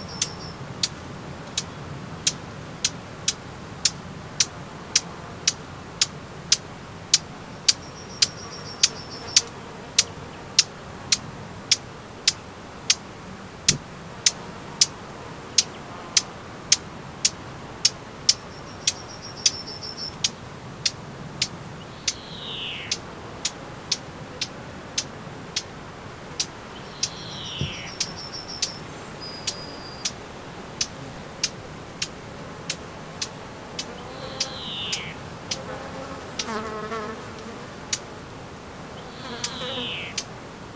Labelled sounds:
Lesser Whitethroat (Curruca curruca)
- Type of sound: call